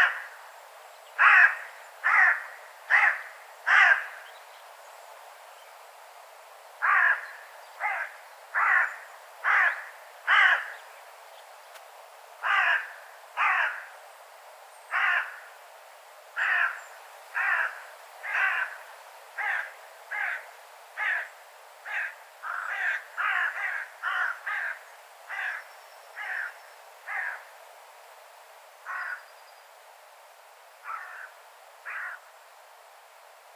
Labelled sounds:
Carrion Crow (Corvus corone)
- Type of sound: call